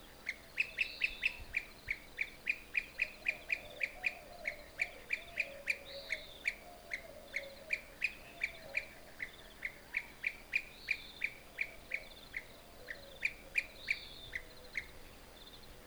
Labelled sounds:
Brown-crested Flycatcher (Myiarchus tyrannulus)
- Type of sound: call